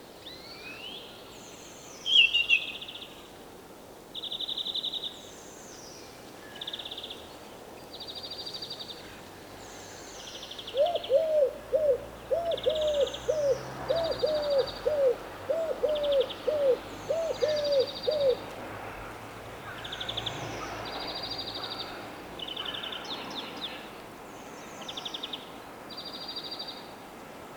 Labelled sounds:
Eurasian Collared Dove (Streptopelia decaocto)
- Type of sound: song